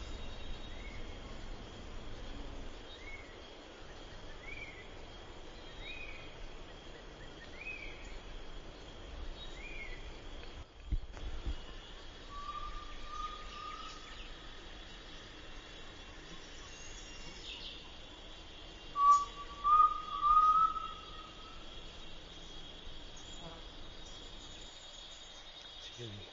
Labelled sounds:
Undulated Tinamou (Crypturellus undulatus)
- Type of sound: song